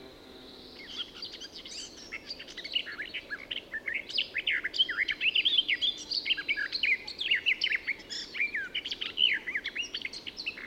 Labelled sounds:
Garden Warbler (Sylvia borin)
- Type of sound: song